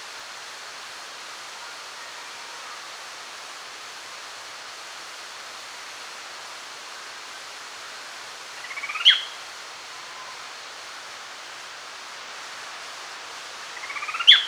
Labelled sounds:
Greyish Mourner (Rhytipterna simplex)